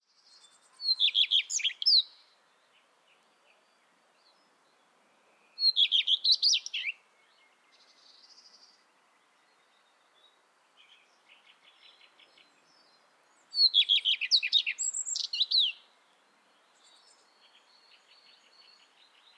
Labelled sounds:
Common Redstart (Phoenicurus phoenicurus)
- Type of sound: song
- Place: Frankfurt am Main, Darmstadt, Hessen, Germany
- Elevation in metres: 170
- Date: 2021-05-01 08:00